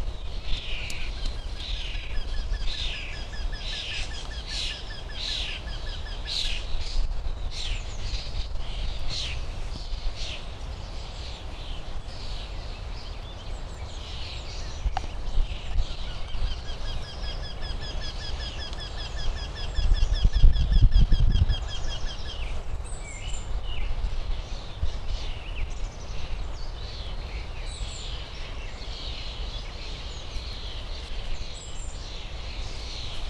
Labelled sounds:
Eurasian Wryneck (Jynx torquilla)
- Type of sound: song